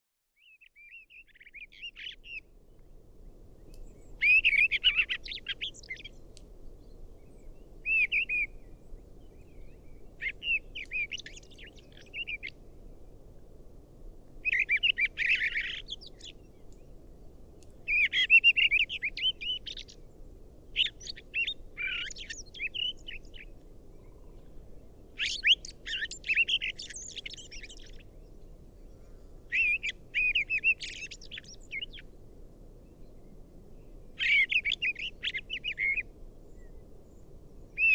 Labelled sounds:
Mistle Thrush (Turdus viscivorus)
- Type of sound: song
- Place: Ripollès (near Queralbs), Girona, Catalunya, Spain
- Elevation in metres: 2100
- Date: 2020-02-22 12:00